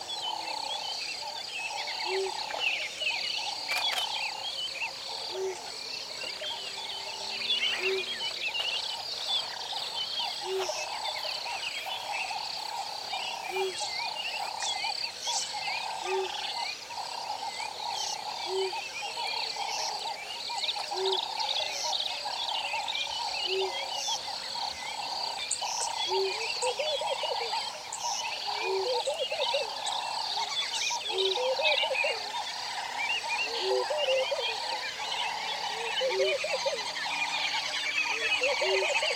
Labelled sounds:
Streaky-breasted Flufftail (Sarothrura boehmi)
- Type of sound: song